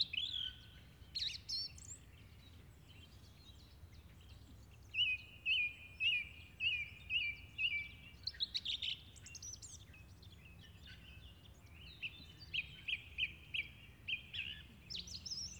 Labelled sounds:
Song Thrush (Turdus philomelos)
- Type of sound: song